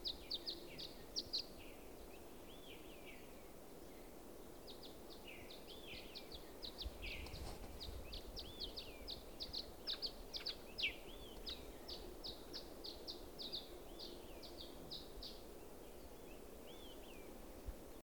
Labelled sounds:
Violet-green Swallow (Tachycineta thalassina)